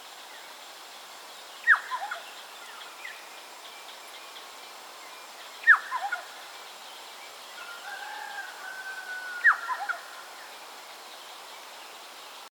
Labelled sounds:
Black-headed Oriole (Oriolus larvatus)
- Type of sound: song